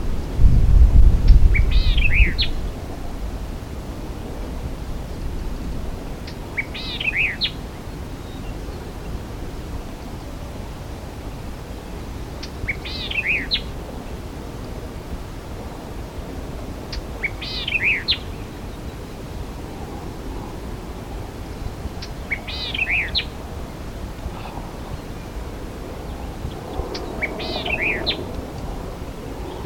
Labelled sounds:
White-eyed Vireo (Vireo griseus)
- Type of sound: song